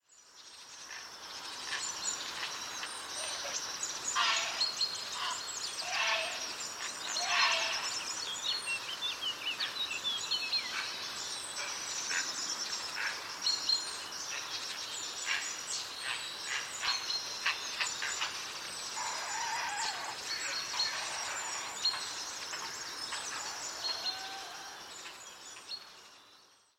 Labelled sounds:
Grey Heron (Ardea cinerea)
- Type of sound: call
- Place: Vourey (isere), France
- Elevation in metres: 185
- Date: 2001-03-24